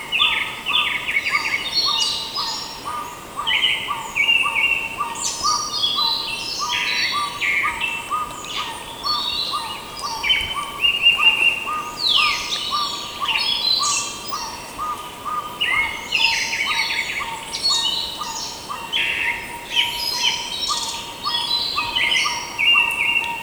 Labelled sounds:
Crested Guan (Penelope purpurascens)
- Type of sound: call